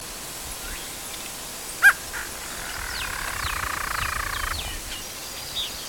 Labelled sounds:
Collared Antshrike (Thamnophilus bernardi)
- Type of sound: call
- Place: Macara - Sozoranga, Loja, Ecuador
- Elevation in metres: 600
- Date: 1993-12-22
- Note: ID certainty 100%. (Archiv. tape 23 side B track 14 seq. A)